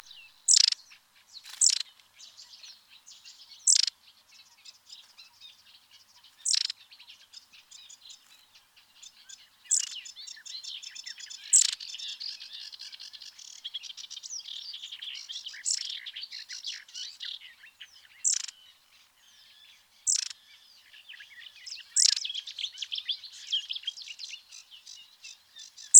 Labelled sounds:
Long-tailed Tit (Aegithalos caudatus)
- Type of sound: song
- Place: Saint-Vigor-d'Ymonville, Seine-Maritime, Normandie, France
- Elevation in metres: 0
- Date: 2019-05-01 13:00
- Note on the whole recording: Recorded with Tascam DR05 and parabole Wildtroncis. PK20